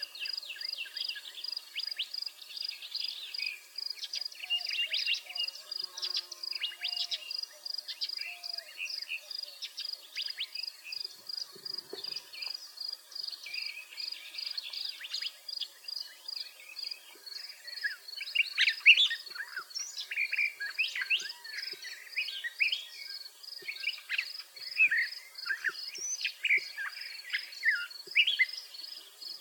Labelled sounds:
Curve-billed Thrasher (Toxostoma curvirostre)